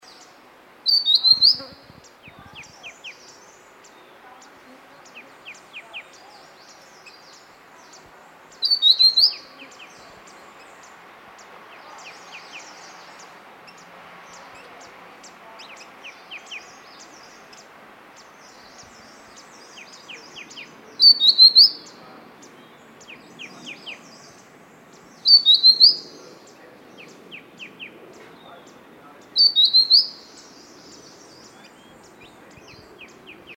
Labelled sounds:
Grey-headed Canary-flycatcher (Culicicapa ceylonensis)
- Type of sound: song
- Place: Xi Shan, Kunming, China
- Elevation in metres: 2150
- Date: 2008-05-20 09:20